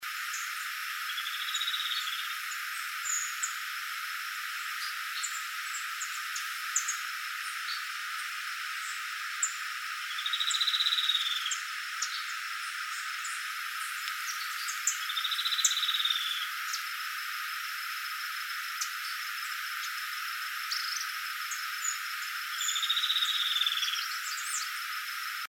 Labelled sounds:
Spot-winged Antbird (Myrmelastes leucostigma)
- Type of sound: song
- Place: Pava Negra Nature Reserve - Florencia, Caquetá., Colombia
- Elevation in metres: 1400
- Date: 2021-07-08 04:00